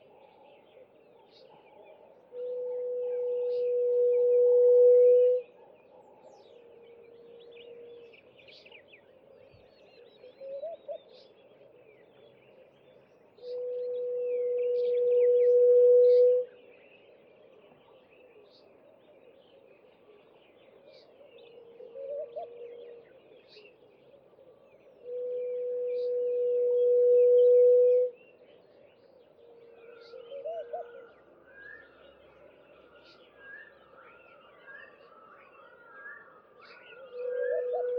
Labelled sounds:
Buff-spotted Flufftail (Sarothrura elegans)